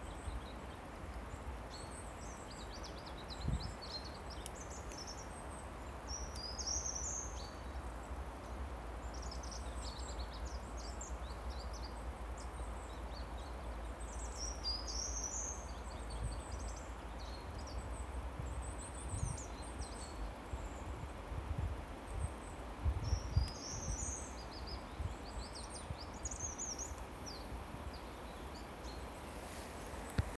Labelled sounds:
Willow Warbler (Phylloscopus trochilus)
- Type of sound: song
- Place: Kalmthout, Antwerpen, Vlaanderen, Belgium
- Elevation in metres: 20
- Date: 2017-03-18 10:00
- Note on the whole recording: (sub)song starts at 0:22 . Initially thought it was a Phylloscopus trochilus that was not singing fully, but did not see the bird itself. A few minutes later I spotted a Phyllo with a long supercilium and (at least) one wingbar, didn't manage to get the ID down